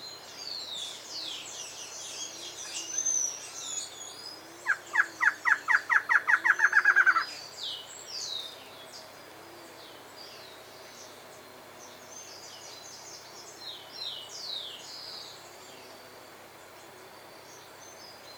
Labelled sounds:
Bar-crested Antshrike (Thamnophilus multistriatus)
- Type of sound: song